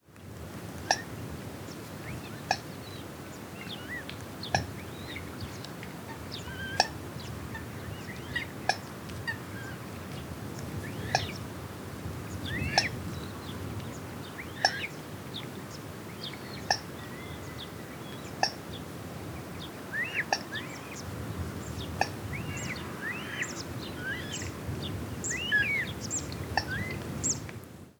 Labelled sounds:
Eurasian Coot (Fulica atra)
- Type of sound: call
- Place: Sapal da Aldeia Nova, Vila Real de Santo António, Faro, Portugal
- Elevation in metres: 0
- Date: 2022-06-26 07:41